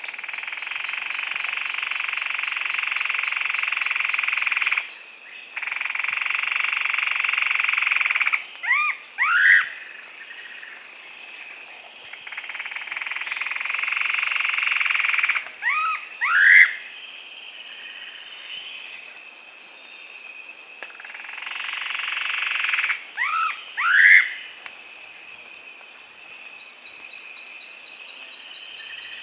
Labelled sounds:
Cryptic Treehunter (Cichlocolaptes mazarbarnetti)
- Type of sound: dawn song